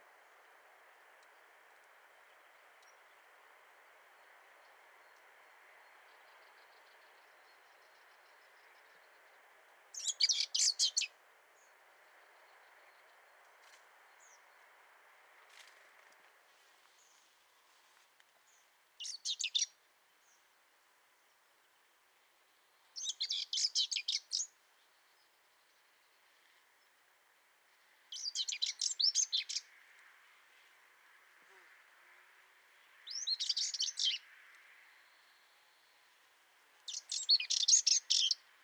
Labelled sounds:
Moltoni's Warbler (Curruca subalpina)
- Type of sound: song